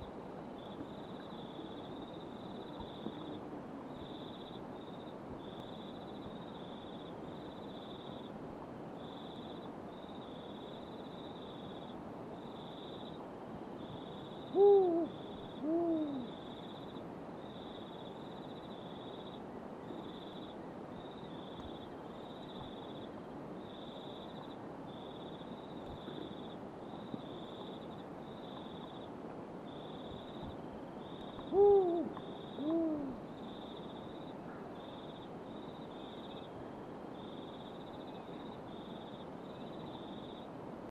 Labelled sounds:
Spotted Eagle-Owl (Bubo africanus)
- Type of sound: song